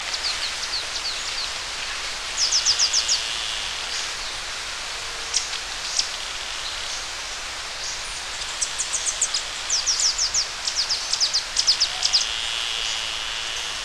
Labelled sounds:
Streak-capped Antwren (Terenura maculata)
- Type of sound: call
- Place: Ubatuba - Pica Pau area, Sao Paulo, Brazil
- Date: 2004-07-25 10:15
- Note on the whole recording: ID certainty 100%. (Archiv. tape 324 side A track 32 seq. A)